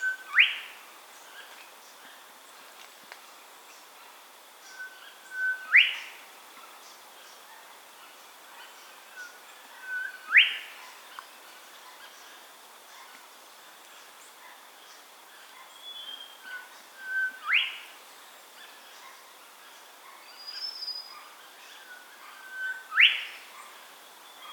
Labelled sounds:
Sulphur-vented Whistler (Pachycephala sulfuriventer)
- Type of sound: song